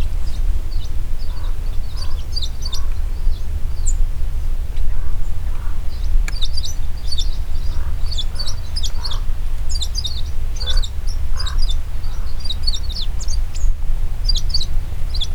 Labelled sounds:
American Tree Sparrow (Spizelloides arborea)
- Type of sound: call